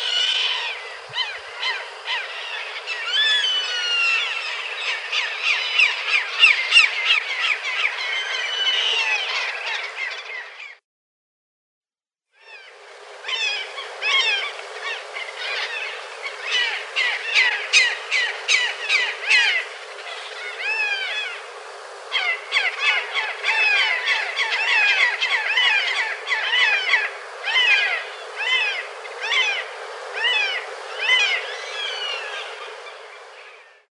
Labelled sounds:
Chimango Caracara (Milvago chimango)
- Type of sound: call